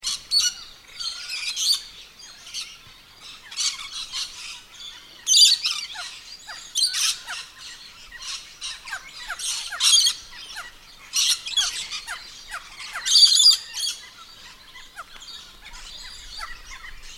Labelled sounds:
Red-collared Lorikeet (Trichoglossus rubritorquis)
- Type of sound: call, flight call
- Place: Gunlom Falls, Kakadu, Australia
- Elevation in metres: 170
- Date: 2019-08-22 06:00
- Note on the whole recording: Un-edited unfiltered recording. Birds waking and jostling in 10 metre eucalypt trees 300 metres from Waterfall Creek. Open woodland savannah. 10 metres to 500 metres from recorder. Stereo recording